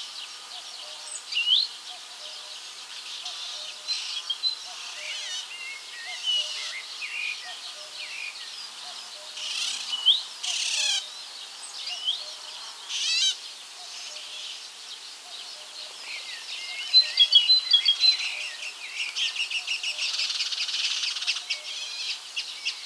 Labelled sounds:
Woodchat Shrike (Lanius senator)
- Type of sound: alarm call, call
- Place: Aljarafe (near Aznalcázar), Sevilla, Andalucía, Spain
- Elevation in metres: 10
- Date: 2018-05-27 09:30